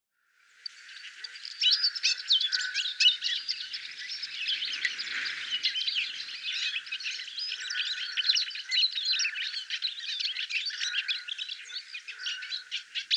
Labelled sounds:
Black Siskin (Spinus atratus)
- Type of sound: song
- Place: Mountains east of Yavi, Jujuy, Argentina
- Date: 2013-10-17 11:00